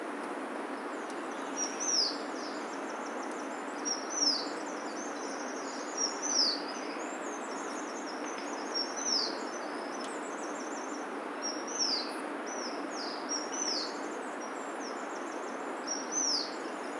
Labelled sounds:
Taiwan Fulvetta (Fulvetta formosana)
- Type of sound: song
- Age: adult, uncertain
- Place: Taiwan, Chiayi County, Taiwan Province
- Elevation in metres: 3200
- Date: 2019-06-21 07:02